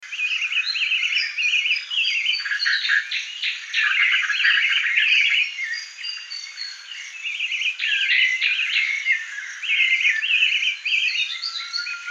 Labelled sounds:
East Coast Akalat (Sheppardia gunningi)
- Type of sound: song
- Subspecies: bensoni
- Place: Mokwazi Forest, nr Chibaka, Nkhata Bay, Northern Region, Malawi
- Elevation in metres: 600
- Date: 2015-12-03 06:17